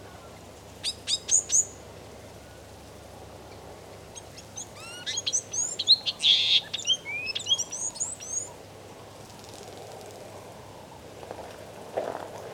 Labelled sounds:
Blue Waxbill (Uraeginthus angolensis)
- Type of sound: song